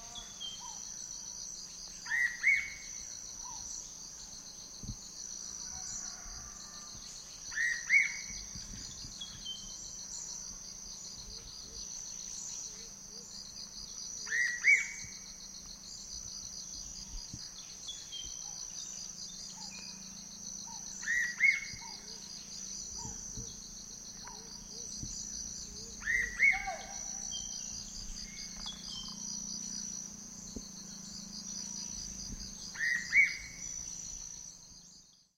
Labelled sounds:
Ornate Pitta (Pitta concinna)
- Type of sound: call